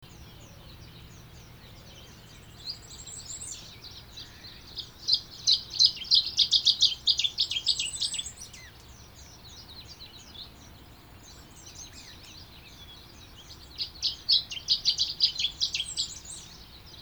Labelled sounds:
Canary Islands Chiffchaff (Phylloscopus canariensis)
- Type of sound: song
- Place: Valle de Güímar (near Candelaria), Santa Cruz de Tenerife, Canary Islands, Spain
- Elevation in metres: 1400
- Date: 2003-03-20 11:00